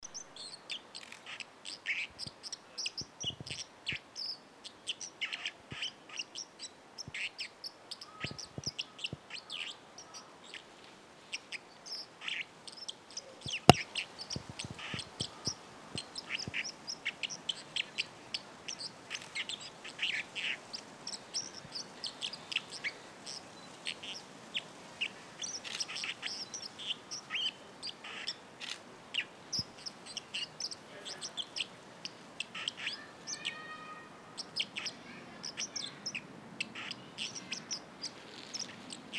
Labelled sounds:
White-throated Dipper (Cinclus cinclus)
- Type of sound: song
- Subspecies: cinclus
- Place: Netherlands Verdeelvijver Amsterdamse Waterleidingduinen, Netherlands
- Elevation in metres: 11
- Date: 2010-12-12 13:10